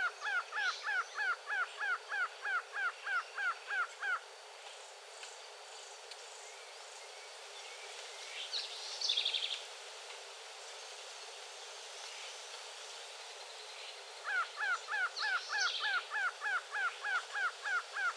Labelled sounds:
Variable Antshrike (Thamnophilus caerulescens)
- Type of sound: song